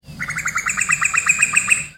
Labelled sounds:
Iberian Green Woodpecker (Picus sharpei)
- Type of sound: flight call, song
- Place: Sierra de San Pedro (near Valencia de Alcántara), Cáceres, Extremadura, Spain
- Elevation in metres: 550
- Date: 2019-05-06 12:00